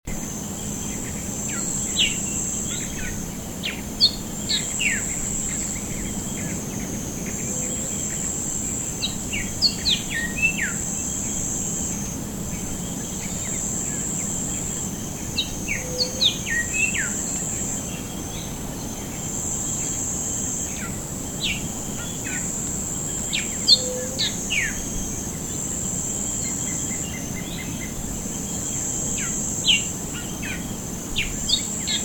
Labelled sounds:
Northern White-fringed Antwren (Formicivora intermedia)
- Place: Isla de Tierra Bomba, Colombia
- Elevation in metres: 100
- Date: 1996-01-08